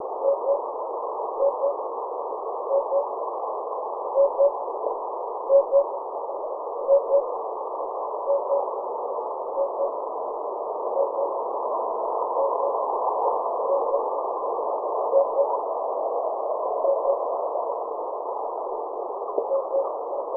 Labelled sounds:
Eurasian Hoopoe (Upupa epops)
- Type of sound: call
- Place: La Palme, Aude, Languedoc-Roussillon, France
- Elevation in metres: 60
- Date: 2013-06-07 11:00